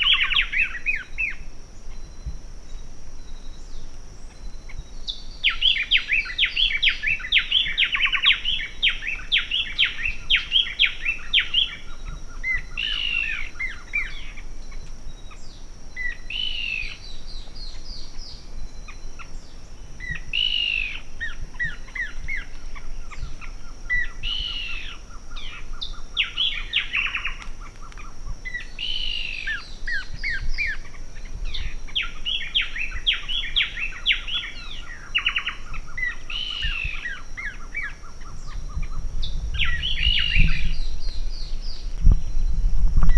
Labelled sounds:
Riparian Antbird (Cercomacroides fuscicauda)